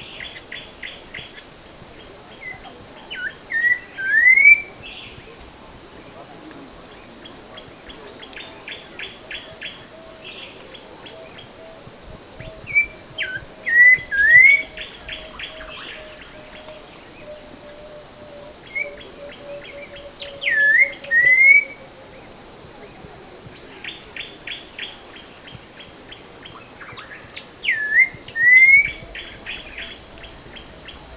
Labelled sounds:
Tanzanian Illadopsis (Illadopsis distans)
- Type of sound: song